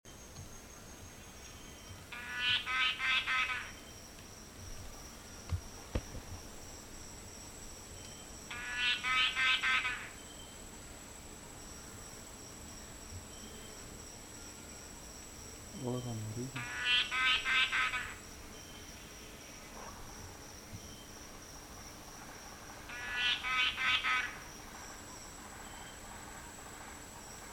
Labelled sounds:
Saffron-crested Tyrant-Manakin (Neopelma chrysocephalum)